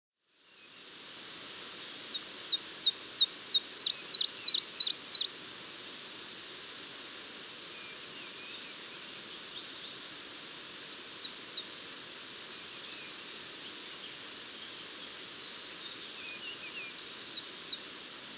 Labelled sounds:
Common Chiffchaff (Phylloscopus collybita)
- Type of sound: song
- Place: Saint-Christophe-en-Oisans, Isère, Rhône-Alpes, France
- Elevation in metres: 2400
- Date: 2011-05-21